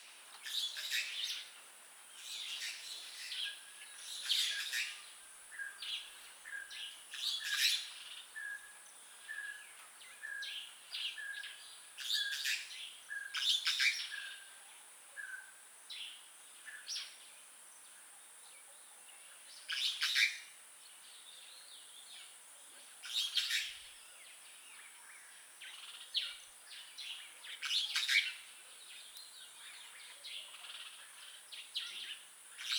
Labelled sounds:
Long-tailed Glossy Starling (Lamprotornis caudatus)
- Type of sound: call
- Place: Wassadou, Tambacounda, Senegal
- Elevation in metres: 10
- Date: 2018-06-15 17:00